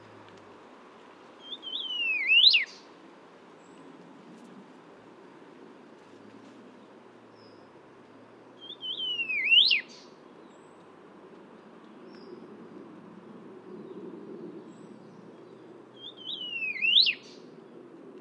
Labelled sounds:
Sunda Bush Warbler (Horornis vulcanius)
- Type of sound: song
- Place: Licin, Kabupaten Banyuwangi, Jawa Timur, Indonesia
- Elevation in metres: 1700
- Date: 2017-06-24 09:00